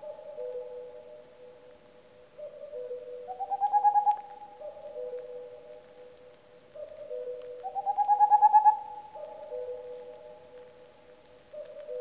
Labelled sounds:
Boreal Owl (Aegolius funereus)
- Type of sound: song